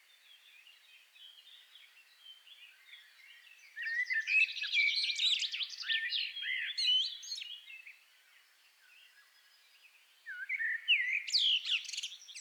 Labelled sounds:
Common Blackbird (Turdus merula)
- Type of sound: song